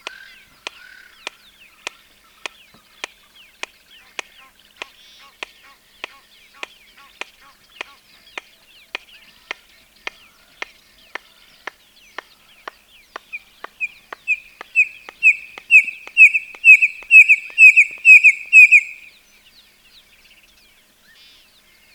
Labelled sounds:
Red-crested Korhaan (Lophotis ruficrista)
- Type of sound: song